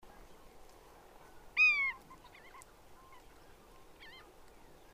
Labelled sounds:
Willet (Tringa semipalmata)
- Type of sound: call
- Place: Delmarva Peninsula (near Chincoteague), Accomack County, Virginia, United States
- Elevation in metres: 0
- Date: 2021-05-07 08:10